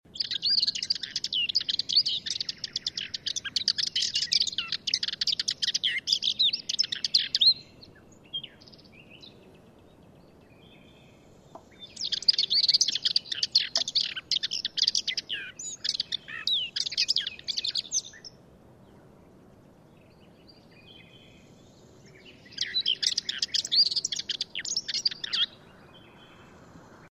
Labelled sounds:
Subalpine Warbler (Sylvia cantillans)
- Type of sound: song
- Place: Spain Sant Pau de la Guàrdia, Anoia, Catalunya, Spain
- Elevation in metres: 600
- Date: 2011-05-07 08:04